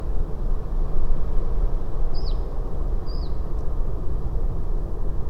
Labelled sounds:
Eurasian Skylark (Alauda arvensis)
- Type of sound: nocturnal flight call
- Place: Rosslare Harbour, Wexford, County Wexford, Ireland
- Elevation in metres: 20
- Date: 2022-09-25 05:30